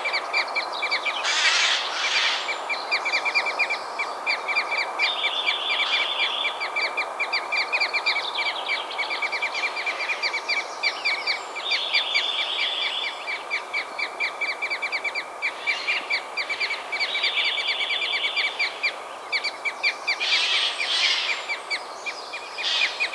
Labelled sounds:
Red Crossbill (Loxia curvirostra)
- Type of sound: call